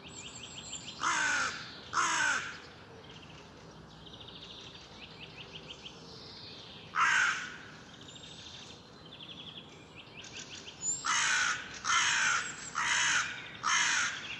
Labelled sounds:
Hooded Crow (Corvus cornix)
- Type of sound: alarm call